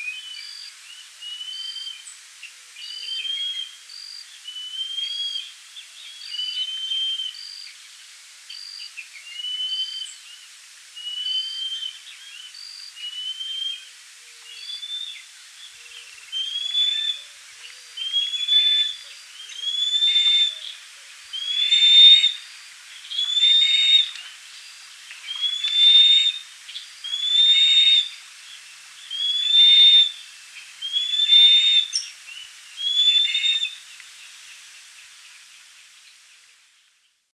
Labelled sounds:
Black-collared Hawk (Busarellus nigricollis)
- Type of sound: call
- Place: Estancia Puerto Valle, Ituzaingo, Corrientes, Argentina
- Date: 1989-09-03